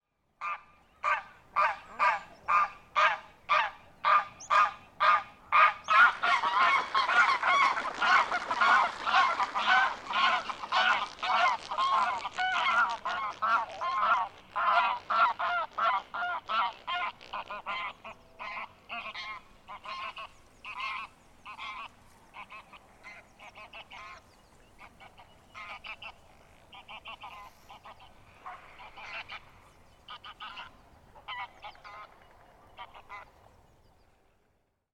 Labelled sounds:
Greylag Goose (Anser anser)
- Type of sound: alarm call, flight call
- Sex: female, male
- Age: adult
- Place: Vega de Toledo (near Polán), Toledo, Castilla-La Mancha, Spain
- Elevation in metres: 420
- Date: 2021-02-02 12:00
- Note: Birds swimming on alert. Suddenly they fly away